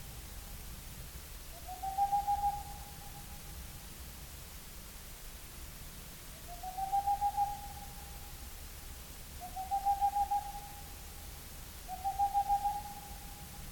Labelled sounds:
Boreal Owl (Aegolius funereus)
- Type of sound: song